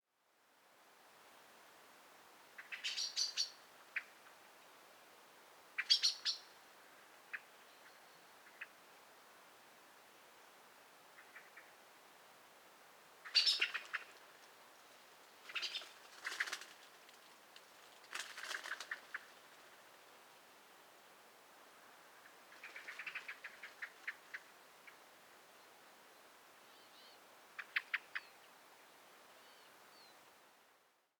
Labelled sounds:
Common Blackbird (Turdus merula)
- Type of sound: alarm call, call
- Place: Sääre, Saaremaa Parish, Saare County, Estonia
- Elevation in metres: 0
- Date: 2022-10-24 07:30